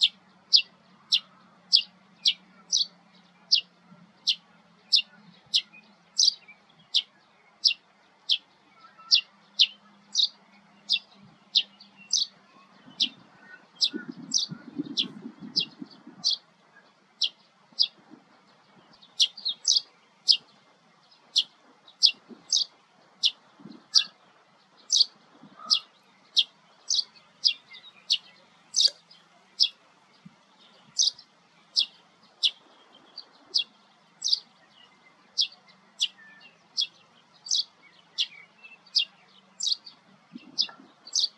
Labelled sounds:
Eurasian Tree Sparrow (Passer montanus)
- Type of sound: song